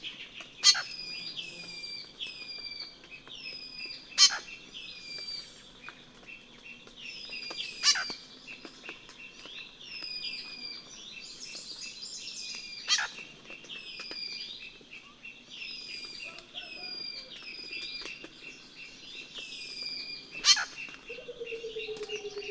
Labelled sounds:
Crested Drongo (Dicrurus forficatus)
- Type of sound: song